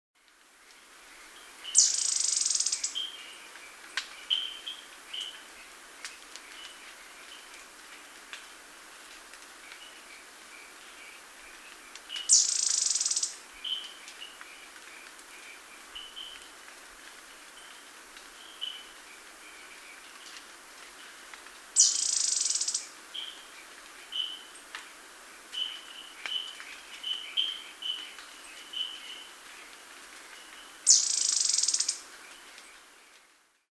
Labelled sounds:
Cinnamon Flycatcher (Pyrrhomyias cinnamomeus)
- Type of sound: song
- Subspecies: pyrrhopterus
- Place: Esmeraldas: Cayapachupa, Cordillera de Toisán, Cotacachi-Cayapas Ecological Reserve, Ecuador
- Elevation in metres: 2850